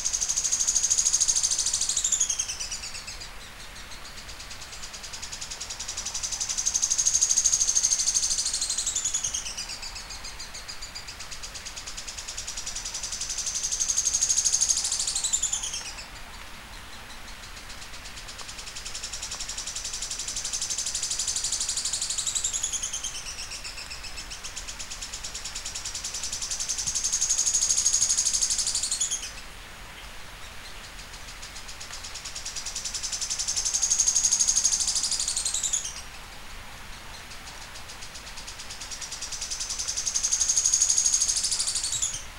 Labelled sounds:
Sharp-tailed Streamcreeper (Lochmias nematura)
- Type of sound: song